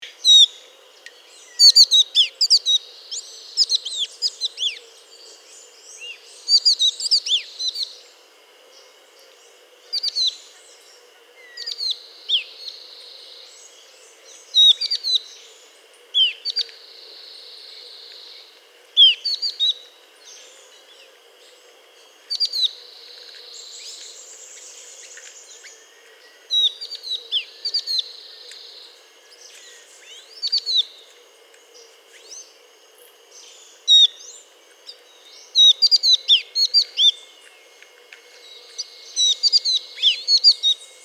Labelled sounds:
Red-billed Pied Tanager (Lamprospiza melanoleuca)
- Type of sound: call
- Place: Cristalino Jungle Lodge, MT, Brazil
- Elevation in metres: 250
- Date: 2009-09-16 08:00